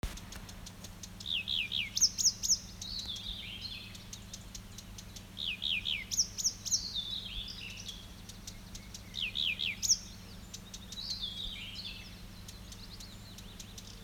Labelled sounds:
Blyth's Reed Warbler (Acrocephalus dumetorum)
- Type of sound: song
- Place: Telavåg, Øygarden kommune, Vestland, Norway
- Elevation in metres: 10
- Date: 2020-06-17 02:00
- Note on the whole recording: Song a lot from reed plants near the lake, but also from trees and bushes next to the lake. Bird seen